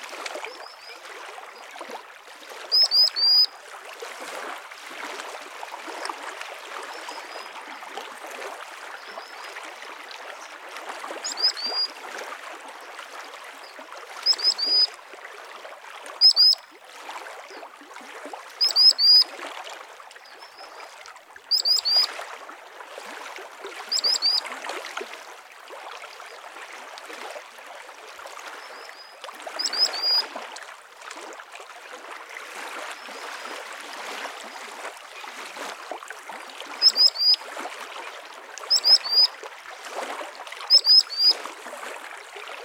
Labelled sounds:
Common Sandpiper (Actitis hypoleucos)